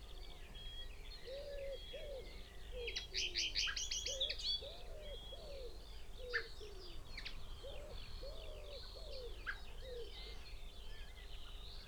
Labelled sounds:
Willow Warbler (Phylloscopus trochilus)